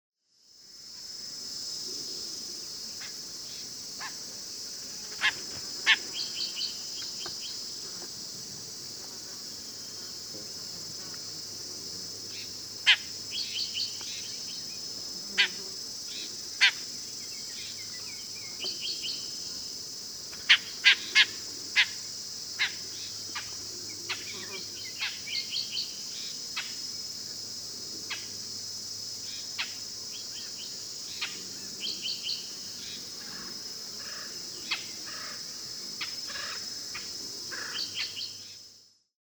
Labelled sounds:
Scott's Oriole (Icterus parisorum)
- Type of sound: call, song
- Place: Laguna Meadows Trail, Big Bend National Park, Brewster Co., Texas, United States
- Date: 2011-06-18 08:59
- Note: distant song